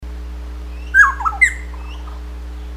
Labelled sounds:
Black-necklaced Scimitar Babbler (Erythrogenys erythrocnemis)
- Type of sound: song?
- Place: near Wulu, Taiwan
- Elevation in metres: 650
- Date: 2009-04-20 14:00